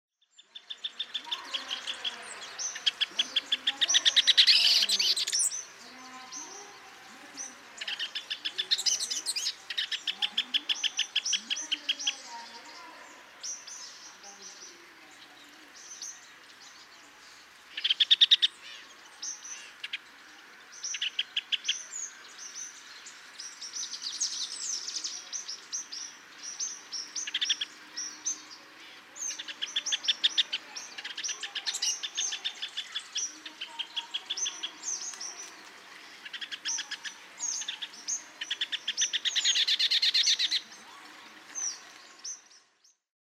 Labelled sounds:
Tacazze Sunbird (Nectarinia tacazze)
- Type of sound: call
- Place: Ghion park, Addis Ababa, Ethiopia
- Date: 2015-11-29 11:00